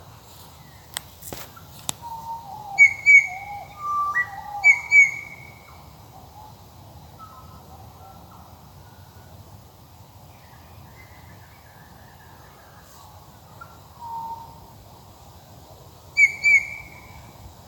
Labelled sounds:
Pied Butcherbird (Cracticus nigrogularis)
- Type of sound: duet, song
- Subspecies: nigrogularis
- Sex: female, male
- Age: adult
- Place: Chermside Hills Reserve (near Chermside West), Brisbane City, Queensland, Australia
- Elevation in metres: 40
- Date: 2020-08-02 10:01